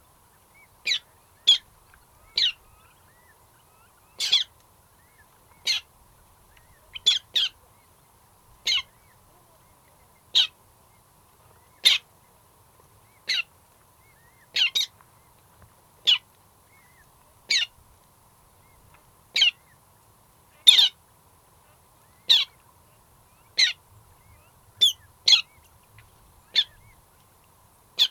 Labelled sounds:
Virginia Rail (Rallus limicola)